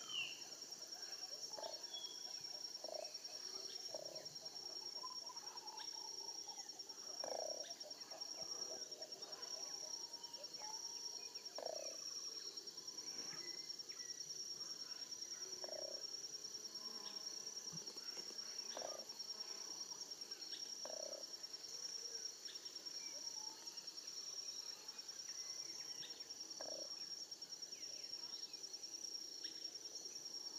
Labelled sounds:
Green Ibis (Mesembrinibis cayennensis)
- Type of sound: call